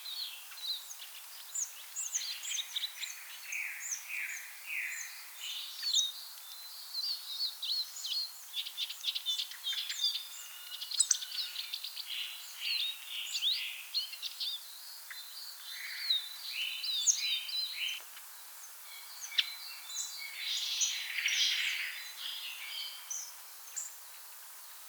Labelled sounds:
Hawfinch (Coccothraustes coccothraustes)